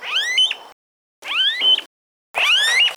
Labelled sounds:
Smooth-billed Ani (Crotophaga ani)
- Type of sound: alarm call
- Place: Cabo Rojo, Llanos Costa, Cabo Rojo, Puerto Rico
- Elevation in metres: 10
- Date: 2012-10-01 10:00
- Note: The ahnee alarm is given in the presence of terrestrial predators such as West Indian mongooses, Herpestes auropunctatus, domestic dogs, Canus familiaris, and cats, Felis catus, and also in the presence of humans, Homo sapiens. Ahnee alarms stimulate anis perched low or on the ground to fly up to a higher perch. The ahnee alarm has also been referred to as 'alarm' (Davis, 1940, Auk, 57: 179-218)